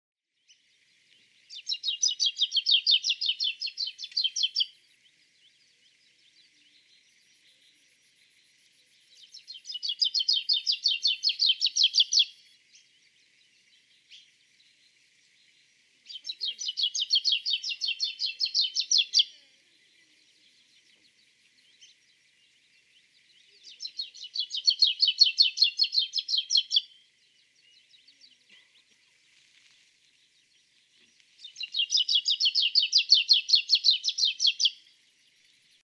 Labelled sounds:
Sri Lanka White-eye (Zosterops ceylonensis)
- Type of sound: song
- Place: Horton Plains, Sri Lanka
- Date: 2016-03-24 6:00